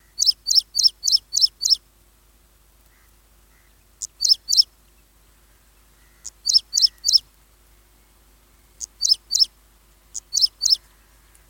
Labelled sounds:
Ashy Prinia (Prinia socialis)
- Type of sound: song
- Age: adult
- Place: Chennai, Kanchipuram, Tamil Nadu, India
- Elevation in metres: 0
- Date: 2020-10-10 09:30